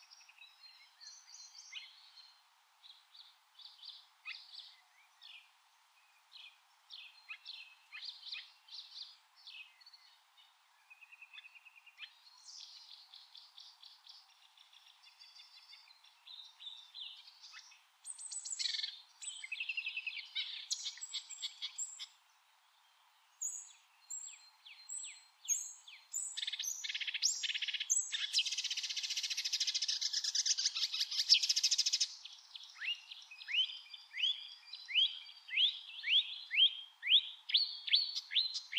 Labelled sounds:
Marsh Warbler (Acrocephalus palustris)
- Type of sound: song